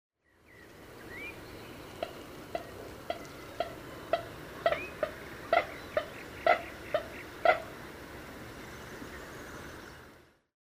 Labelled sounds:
Common Gallinule (Gallinula galeata)
- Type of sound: call
- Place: Guasca wetlands, Cundinamarca, Colombia
- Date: 2021-11-27 09:00